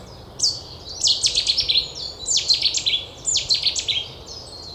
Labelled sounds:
Cetti's Warbler (Cettia cetti)
- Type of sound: song
- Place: Cour 47 (near Fretin), Nord, Hauts-de-France, France
- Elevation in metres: 30
- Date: 2022-03-23 08:58